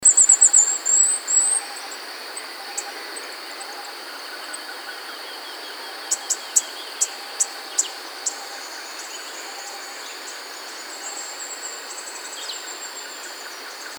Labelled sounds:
Orange-bellied Flowerpecker (Dicaeum trigonostigma)
- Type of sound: call
- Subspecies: dayakanum
- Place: Bakalalan-Bario Rd, Sarawak, Indonesia
- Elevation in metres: 1150
- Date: 2014-04-14 07:15